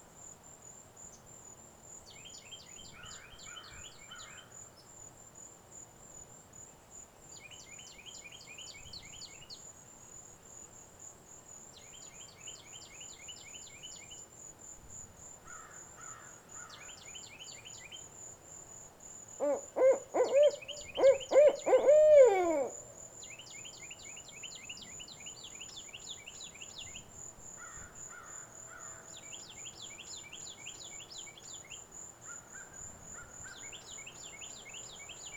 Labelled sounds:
Barred Owl (Strix varia)
- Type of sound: call